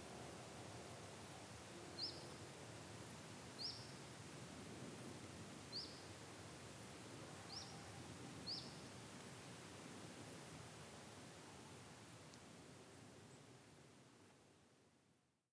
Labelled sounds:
Common Chiffchaff (Phylloscopus collybita)
- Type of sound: call